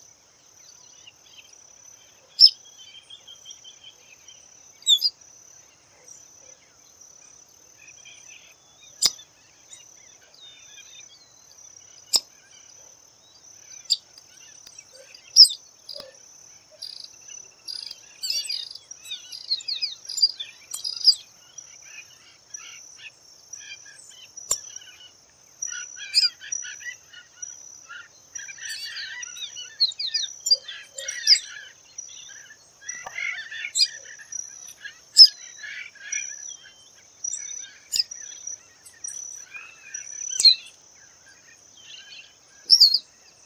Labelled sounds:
Pearly-bellied Seedeater (Sporophila pileata)
- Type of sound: song